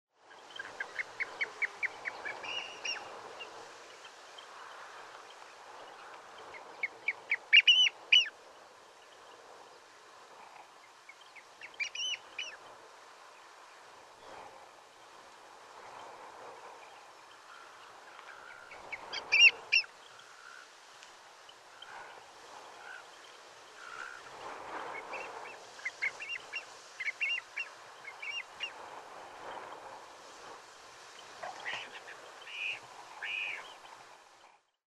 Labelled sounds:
Red-winged Francolin (Scleroptila levaillantii)
- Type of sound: song
- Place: Dullstroom area, Mpumalanga, South Africa
- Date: 2013-02-15 08:00